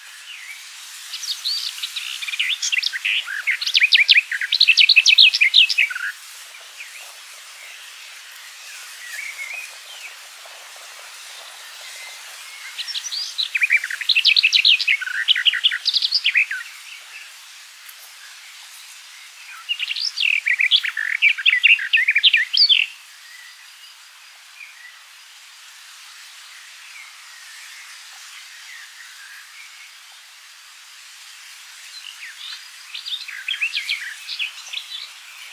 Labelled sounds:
Garden Warbler (Sylvia borin)
- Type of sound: song
- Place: Zommange, Moselle, Grand Est, France
- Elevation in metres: 220
- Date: 2017-06-04 18:00